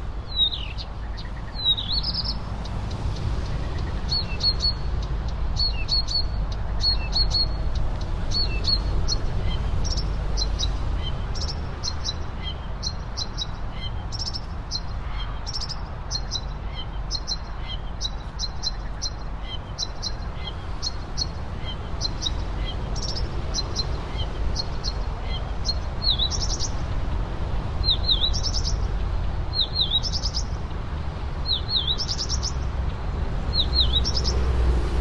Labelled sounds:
Blyth's Reed Warbler (Acrocephalus dumetorum)
- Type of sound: song